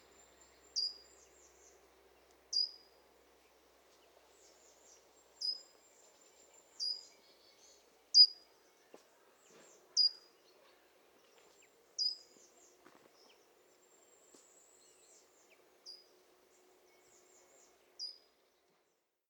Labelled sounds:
Short-toed Treecreeper (Certhia brachydactyla)
- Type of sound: call
- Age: adult
- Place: Esparros, Cantet, Hautes-Pyrénées, Occitanie, France
- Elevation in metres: 500
- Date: 2023-03-06 16:21
- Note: Enregistrement dans le cadre du projet Oiseaux des écoles de Laborde et d'Esparros, Hautes-Pyrénées